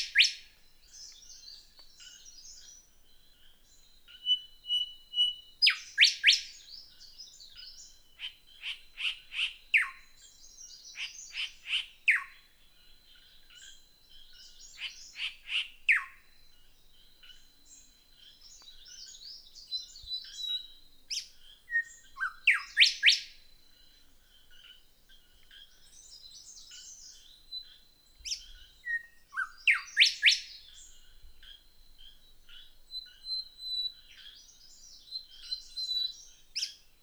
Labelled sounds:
Hooded Whistler (Pachycephala implicata)
- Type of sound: song